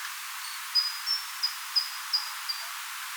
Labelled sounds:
Olive Sunbird (Cyanomitra olivacea)
- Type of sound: song
- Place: Suni camp, Chita Forest, southern Udzungwa Scarp, Tanzania
- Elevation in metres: 1502
- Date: 2019-07-08 17:05